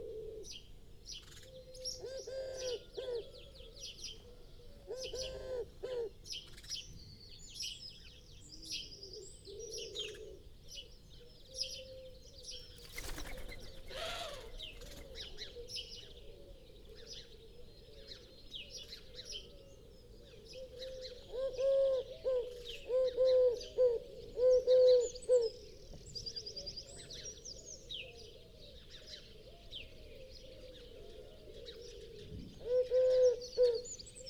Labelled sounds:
Eurasian Collared Dove (Streptopelia decaocto)